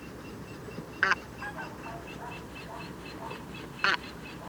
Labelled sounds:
Tundra Bean Goose (Anser serrirostris)
- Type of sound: call
- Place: Flachwasser Mannhausen, Sachsen-Anhalt, Germany
- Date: 2012-10-24